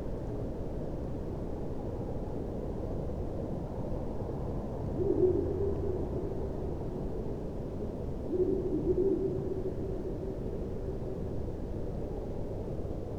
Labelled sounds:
Ural Owl (Strix uralensis)
- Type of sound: song